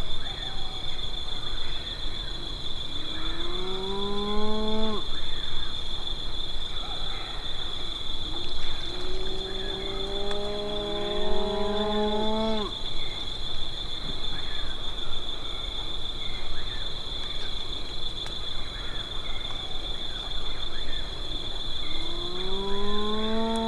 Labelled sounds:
Rufescent Tiger Heron (Tigrisoma lineatum)
- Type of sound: moan